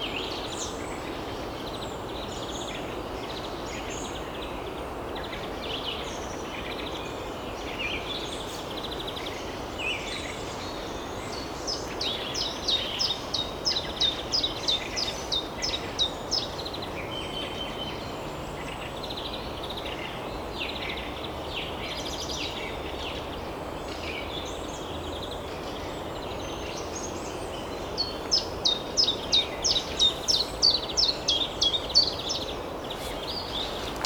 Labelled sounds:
Common Chiffchaff (Phylloscopus collybita)
- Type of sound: song